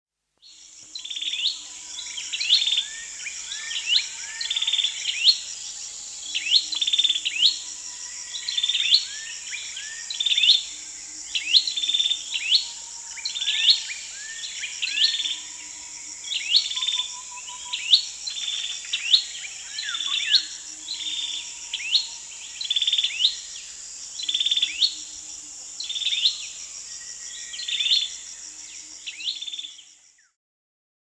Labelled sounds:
Dark-necked Tailorbird (Orthotomus atrogularis)
- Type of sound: call, song
- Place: Malua Forest Reserve, Sabah, Borneo, Malaysia
- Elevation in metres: 240